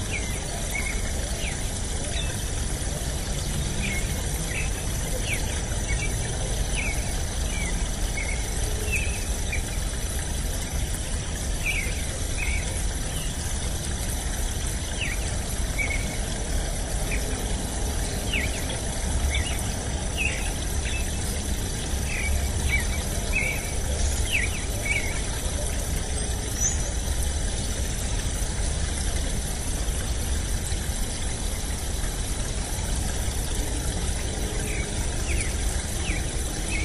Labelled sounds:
Creamy-bellied Thrush (Turdus amaurochalinus)
- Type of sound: song